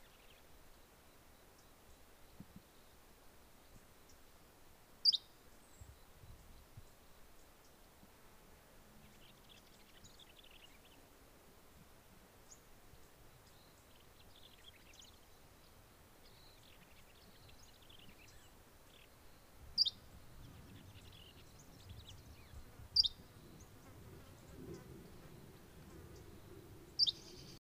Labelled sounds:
American Dusky Flycatcher (Empidonax oberholseri)
- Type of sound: song